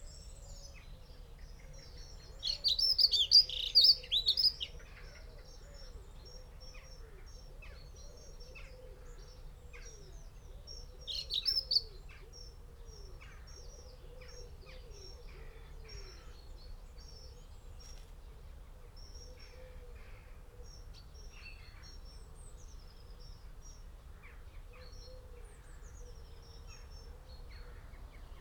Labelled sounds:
Dunnock (Prunella modularis)